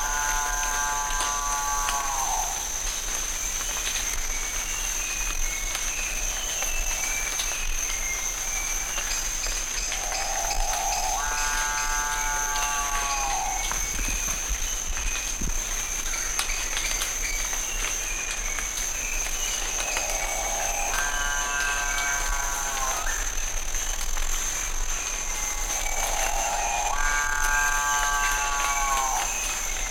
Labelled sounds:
Capuchinbird (Perissocephalus tricolor)
- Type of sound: song